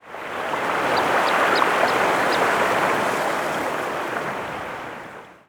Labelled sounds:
Little Stint (Calidris minuta)
- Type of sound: flight call
- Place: Kallvik, Helsinki, Uusimaa, Finland
- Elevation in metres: 0
- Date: 2022-09-15 13:55